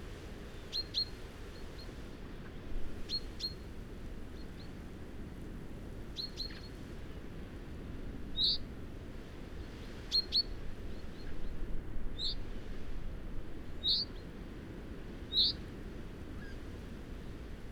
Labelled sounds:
Common Chaffinch (Fringilla coelebs)
- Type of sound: call